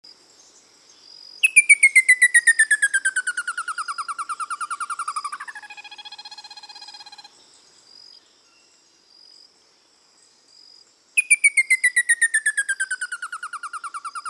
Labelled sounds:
Slaty Bristlefront (Merulaxis ater)
- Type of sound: song
- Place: Paratí. Patrimônio, Brazil
- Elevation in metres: 50
- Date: 2001-10-25 17:01